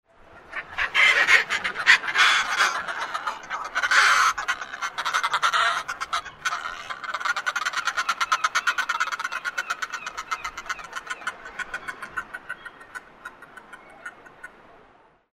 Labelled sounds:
Northern Fulmar (Fulmarus glacialis)
- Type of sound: Breeding calls
- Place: Dunnottar Castle, Stonehaven, United Kingdom
- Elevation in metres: 12
- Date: 2010-02-13 17:08